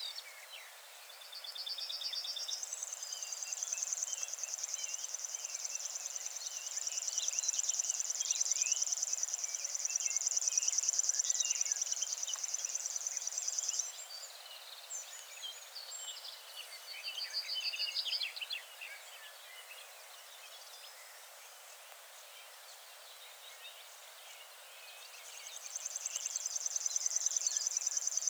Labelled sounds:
River Warbler (Locustella fluviatilis)
- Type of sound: song
- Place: Unteres Odertal (Nationalpark)--Heuzugwiesen, Germany
- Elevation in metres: 0
- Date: 2023-05-21 18:33